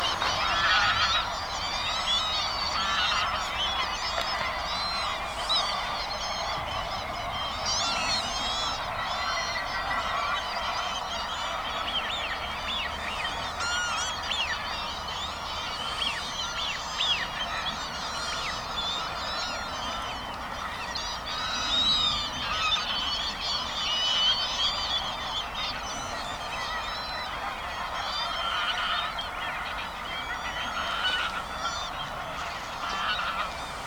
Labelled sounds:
Northern Lapwing (Vanellus vanellus)
- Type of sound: call, flight call
- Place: Middelburg, Middelburg, Zeeland, Netherlands
- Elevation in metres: 0
- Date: 2014-12-12 16:00